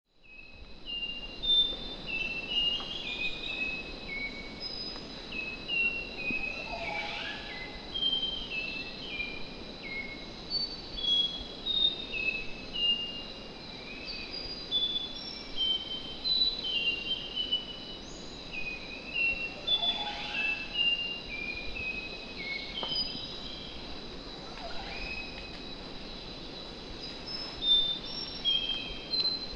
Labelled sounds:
Northern Nightingale-Wren (Microcerculus philomela)
- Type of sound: song
- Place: Las Heliconias Lodge, Volcan Tenorio, Alajuela, Costa Rica
- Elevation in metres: 550
- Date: 2017-05-04 10:00